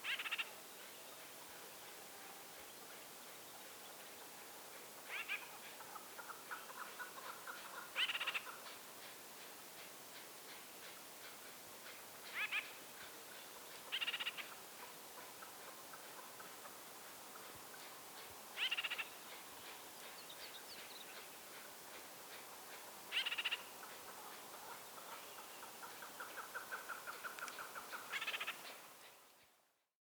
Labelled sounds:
White-winged Grosbeak (Mycerobas carnipes)
- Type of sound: call